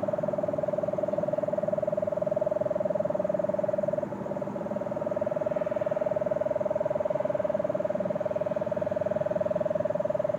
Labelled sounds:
Lesser Nighthawk (Chordeiles acutipennis)
- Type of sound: song